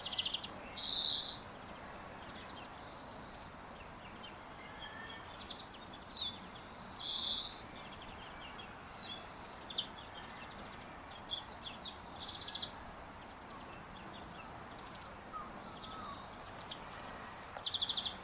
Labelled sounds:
European Greenfinch (Chloris chloris)
- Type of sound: call, song
- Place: Colina do Sagrado Coração de Jesus, São Vicente, Braga, Portugal
- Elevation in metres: 240
- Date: 2024-03-06 10:23